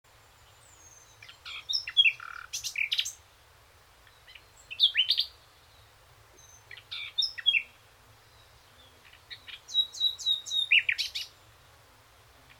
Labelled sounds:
Common Nightingale (Luscinia megarhynchos)
- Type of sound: call, song
- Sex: male
- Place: linares de la sierra, huelva, andalucía, Spain
- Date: 2017-05-01
- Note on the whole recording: El hábitat consiste en una zona de serranía fresca provista de bosque humbrío de castaños, quejigos y roble melojo, con sotobosque de helechos, durillos, madroños etc. El ejemplar está grabado en un arroyo forestal tupido de zarzas y otros matorrales